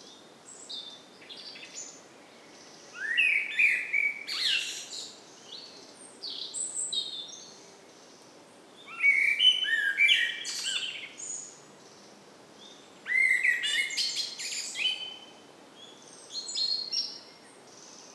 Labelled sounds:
Common Blackbird (Turdus merula)
- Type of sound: song